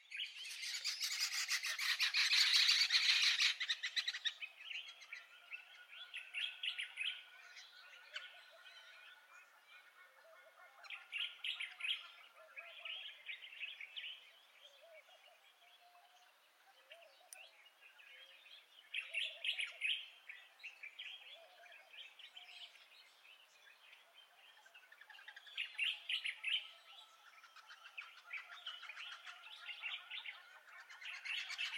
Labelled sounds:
Brown Babbler (Turdoides plebejus)
- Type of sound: call
- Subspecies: platycirca
- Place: Guereo, Thiès, Senegal
- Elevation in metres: 0
- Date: 2016-03-19 07:00
- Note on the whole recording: A small party calling at start and again at end of recording (0:58)